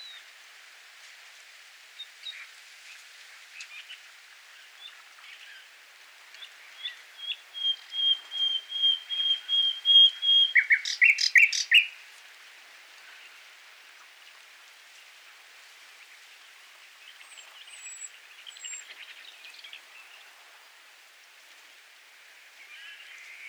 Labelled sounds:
Common Nightingale (Luscinia megarhynchos)
- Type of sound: song